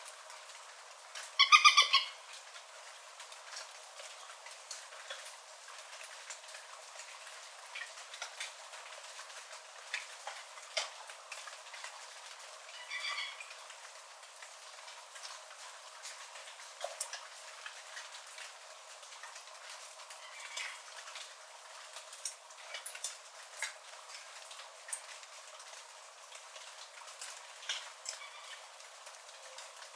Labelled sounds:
Common Moorhen (Gallinula chloropus)
- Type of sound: flight call, nocturnal flight call
- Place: tuin Guus, Laplacestraat Amsterdam, Netherlands
- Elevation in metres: 0
- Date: 2020-09-06 03:21